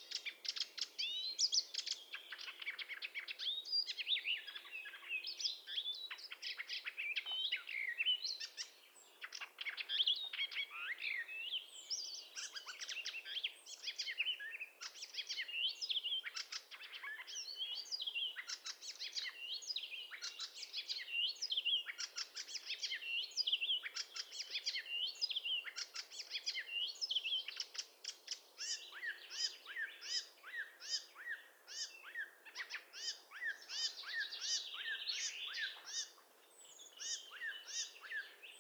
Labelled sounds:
Icterine Warbler (Hippolais icterina)
- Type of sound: song